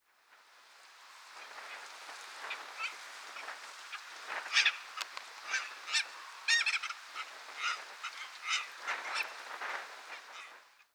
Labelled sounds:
Red-tailed Tropicbird (Phaethon rubricauda)
- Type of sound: call
- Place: Round Island, Mauritius
- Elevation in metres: 220
- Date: 2013-06-02 13:30